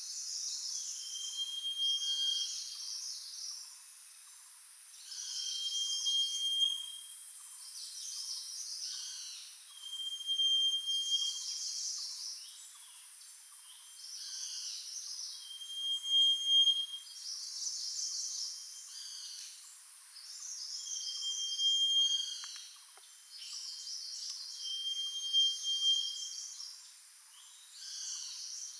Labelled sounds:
Green Cochoa (Cochoa viridis)
- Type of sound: song